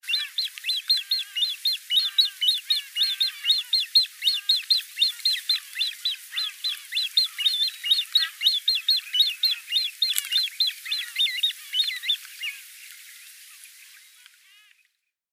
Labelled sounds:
Great Crested Grebe (Podiceps cristatus)
- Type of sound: begging call
- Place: Chablais de Cudrefin, VD, Switzerland
- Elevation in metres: 420
- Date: 2014-06-28 21:30